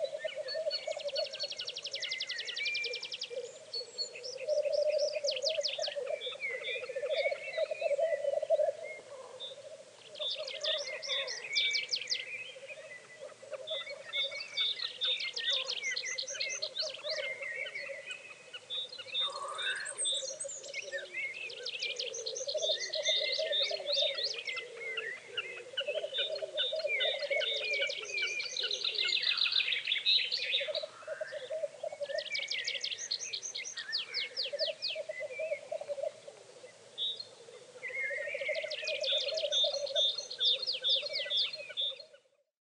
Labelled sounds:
Black Grouse (Lyrurus tetrix)
- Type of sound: song